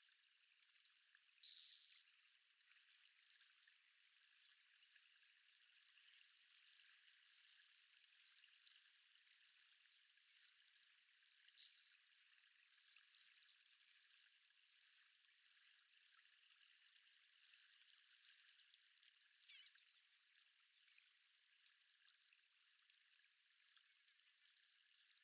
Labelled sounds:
Savannah Sparrow (Passerculus sandwichensis)
- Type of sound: song